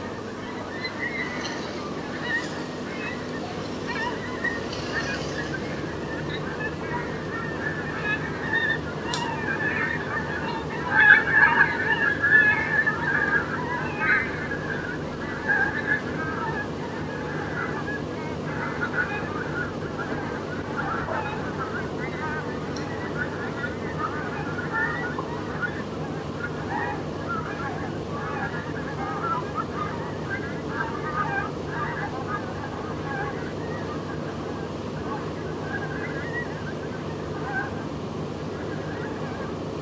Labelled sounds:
Pink-footed Goose (Anser brachyrhynchus)